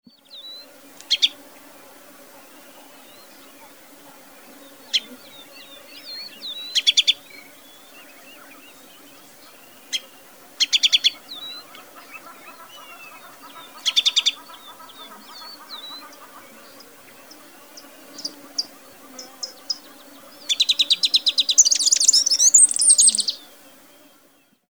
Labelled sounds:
Marico Sunbird (Cinnyris mariquensis)
- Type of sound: call, flight call, song
- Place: Vaalkop Dam, Bird Sanctuary section, North West, South Africa
- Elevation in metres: 1000
- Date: 2015-12-26 06:00
- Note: A male first giving loud calls while exploring a flowering bush (humming with thousands of bees). A second male then flies in with sharp calls, and the first male bursts into an energetic song